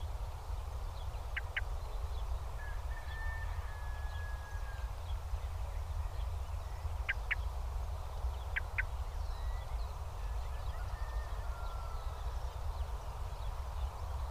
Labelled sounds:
Common Blackbird (Turdus merula)
- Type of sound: call